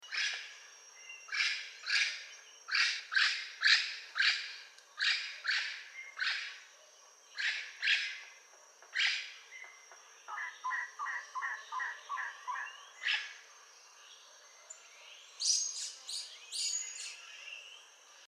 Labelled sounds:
Black-throated Magpie-Jay (Calocitta colliei)
- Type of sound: flight call
- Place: Tecuitata (pueblo), Nayarit, Mexico
- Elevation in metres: 500
- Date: 2019-04-28 07:16
- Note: calls from one bird in flight